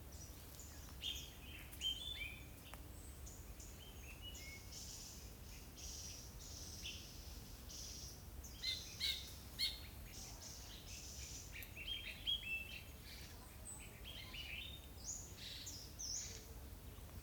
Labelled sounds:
Chestnut Bulbul (Hemixos castanonotus)
- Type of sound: call
- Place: Tai Po Kau, New Territories, Hong Kong, China
- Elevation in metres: 160
- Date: 2023-11-30 10:30